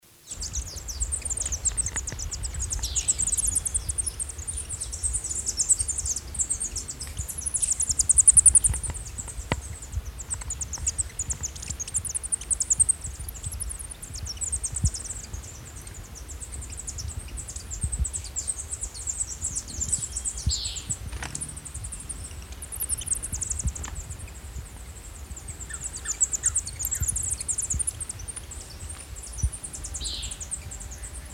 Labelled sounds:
White-tailed Starfrontlet (Coeligena phalerata)
- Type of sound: call
- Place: Magdalena: San Lorenzo ridge, Sierra Nevada de Santa Marta, Colombia
- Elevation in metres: 2220
- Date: 2007-02-07 07:20
- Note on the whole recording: Humid forest. Krabbe (2008) cut 1. Tape reference: A 507-521